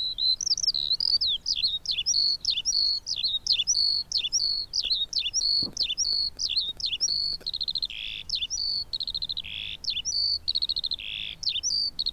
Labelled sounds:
Eurasian Skylark (Alauda arvensis)
- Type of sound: song